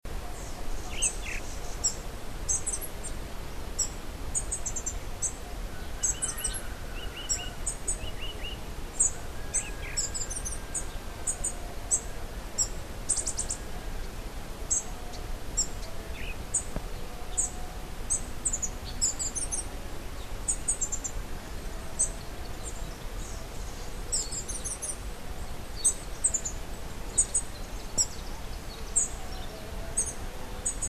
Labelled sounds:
African Dusky Flycatcher (Muscicapa adusta)
- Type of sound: call
- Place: Jinka Lodge, S. Omo, Ethiopia
- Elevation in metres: 1383
- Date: 2010-02-11